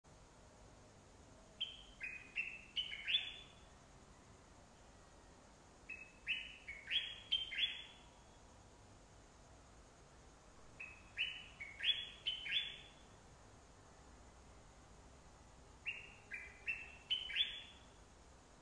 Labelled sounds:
Common Bulbul (Pycnonotus barbatus)
- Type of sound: song
- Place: Freetown, Western Area Urban, Western Area, Sierra Leone
- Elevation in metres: 90
- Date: 2018-04-18 06:12
- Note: Begins singing in this tree at 6 am every morning